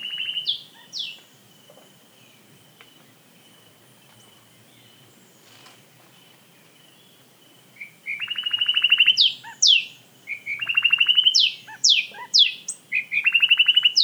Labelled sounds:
Sepia-brown Wren (Cinnycerthia olivascens)